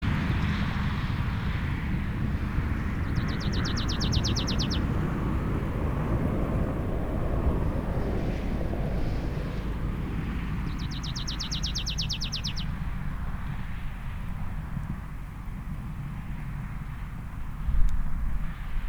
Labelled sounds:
Tree Pipit (Anthus trivialis)
- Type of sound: song
- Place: Noyabrsk, Gorod Noyabr'sk, Yamalo-Nenetskiy, Russian Federation
- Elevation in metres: 100
- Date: 2018-06-11 04:30